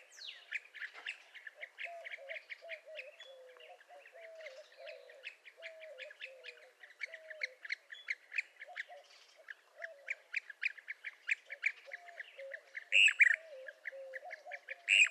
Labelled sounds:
Brown-crested Flycatcher (Myiarchus tyrannulus)
- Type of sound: call